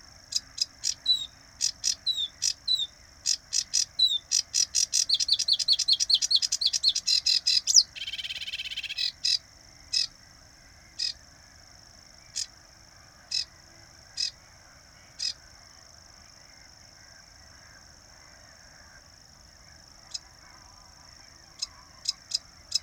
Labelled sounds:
Sedge Warbler (Acrocephalus schoenobaenus)
- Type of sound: song